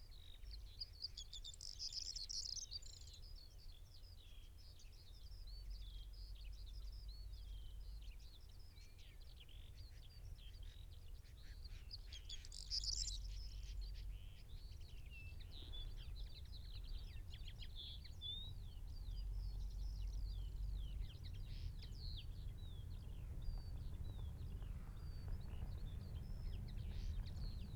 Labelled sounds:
Corn Bunting (Emberiza calandra)
- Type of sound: song